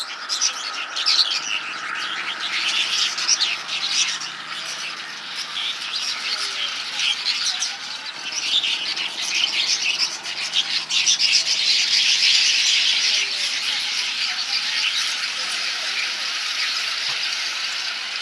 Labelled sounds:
Preuss's Cliff Swallow (Petrochelidon preussi)
- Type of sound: call